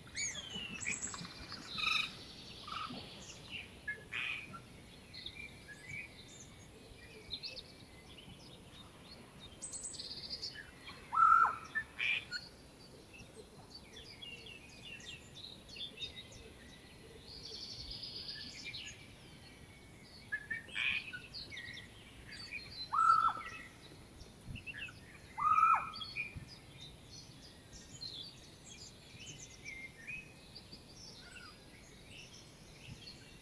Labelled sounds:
Eurasian Jay (Garrulus glandarius)
- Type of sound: song